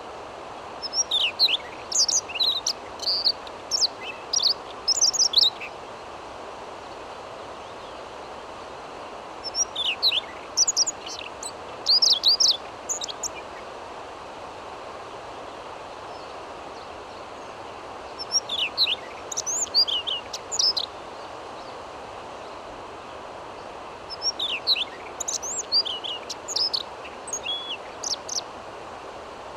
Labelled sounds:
Siberian Rubythroat (Calliope calliope)
- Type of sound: song